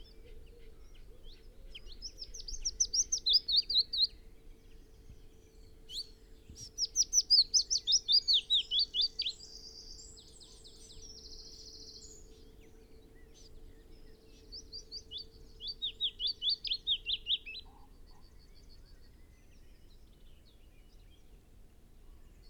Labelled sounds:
Willow Warbler (Phylloscopus trochilus)
- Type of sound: call, song
- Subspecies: trochilus
- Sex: male
- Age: adult
- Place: Ryedale District, (near West Lutton), North Yorkshire, England, United Kingdom
- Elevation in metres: 100
- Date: 2020-04-12 07:06
- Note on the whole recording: Willow warbler song ... call ... dpa 4060s in parabolic to MixPre3 ... not filtered ... background noise